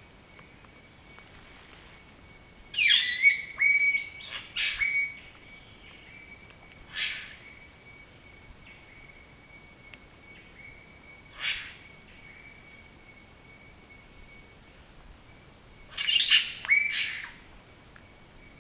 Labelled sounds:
Tooth-billed Bowerbird (Scenopoeetes dentirostris)
- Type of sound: song